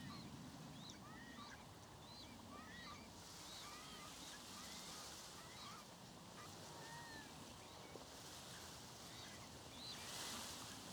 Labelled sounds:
Red-throated Loon (Gavia stellata)